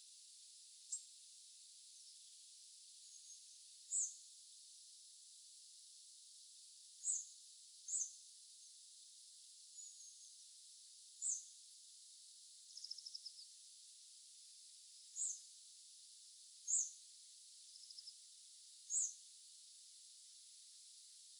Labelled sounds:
Hawfinch (Coccothraustes coccothraustes)
- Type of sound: call